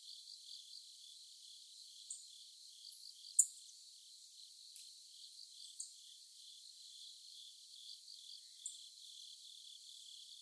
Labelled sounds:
Yellow-throated Bunting (Emberiza elegans)
- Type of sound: call